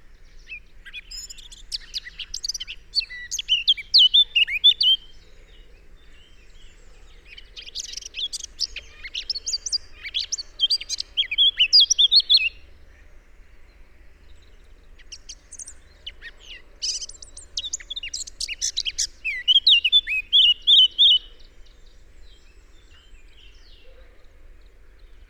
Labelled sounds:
Eurasian Blackcap (Sylvia atricapilla)
- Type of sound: song